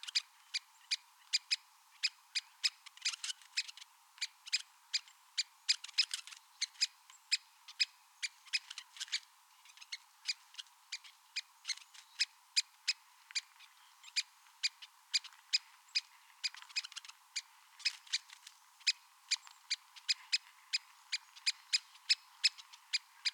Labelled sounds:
Lesser Spotted Woodpecker (Dryobates minor)